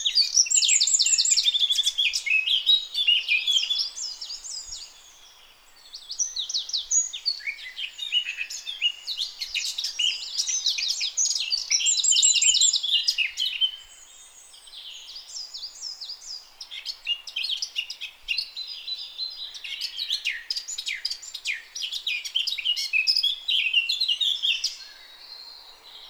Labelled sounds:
Eurasian Blackcap (Sylvia atricapilla)
- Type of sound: song